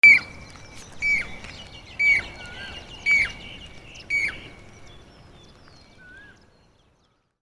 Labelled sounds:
Jacobin Cuckoo (Clamator jacobinus)
- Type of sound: call
- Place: Radiant School, Thanjavur, Tamil Nadu, India
- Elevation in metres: 50
- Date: 2020-06-12 07:00